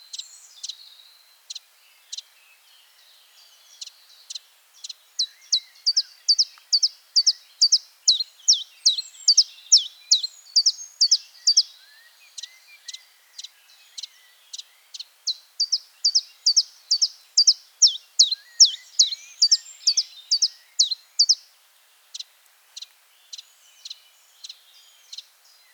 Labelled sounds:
Common Chiffchaff (Phylloscopus collybita)
- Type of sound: song